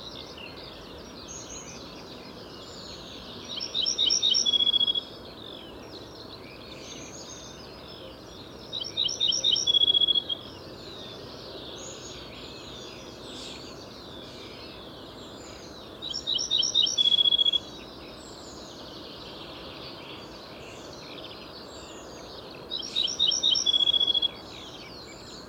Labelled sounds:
Ortolan Bunting (Emberiza hortulana)
- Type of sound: song